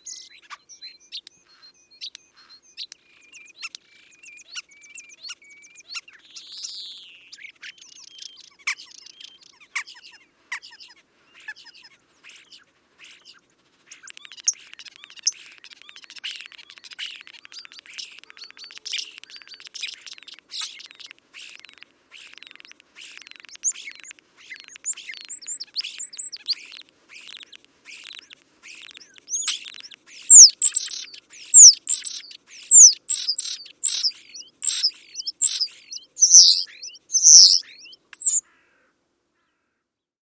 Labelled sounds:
Common Starling (Sturnus vulgaris)
- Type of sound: song